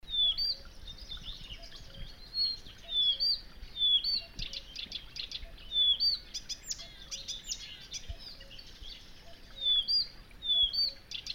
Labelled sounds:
Blyth's Reed Warbler (Acrocephalus dumetorum)
- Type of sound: song
- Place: Gmina Lubomino (near Rogiedle), lidzbarski, Warmińsko-Mazurskie, Poland
- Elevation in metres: 100
- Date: 2020-06-07 03:30